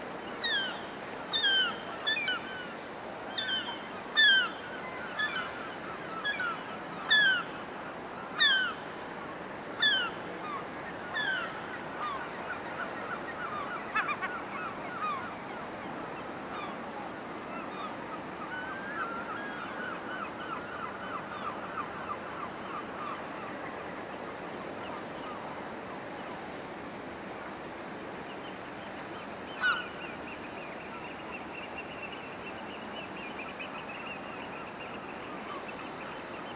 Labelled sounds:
European Herring Gull (Larus argentatus)
- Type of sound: nocturnal flight call
- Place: Île-de-Sein, Finistère, Bretagne, France
- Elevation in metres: 0
- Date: 2020-08-31 00:00